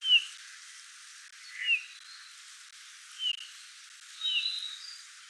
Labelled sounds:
Eurasian Bullfinch (Pyrrhula pyrrhula)
- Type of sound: call, song
- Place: Westbroek, De Bilt, Utrecht, Netherlands
- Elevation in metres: 0
- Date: 2016-04-09 13:58